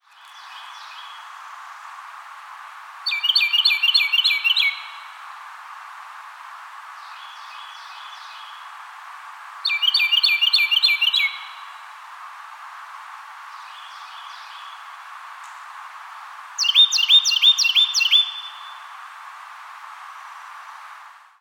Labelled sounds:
Carolina Wren (Thryothorus ludovicianus)
- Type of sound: song
- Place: LSU campus, Baton Rouge, EBR parish, Louisiana, United States
- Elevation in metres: 10
- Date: 2017-12-04 09:00